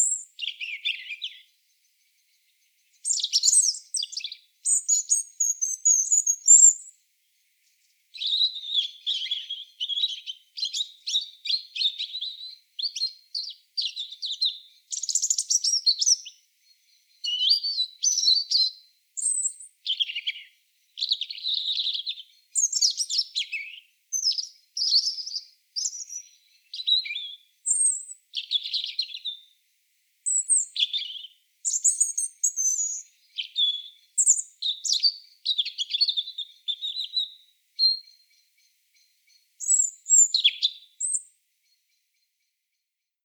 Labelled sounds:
European Robin (Erithacus rubecula)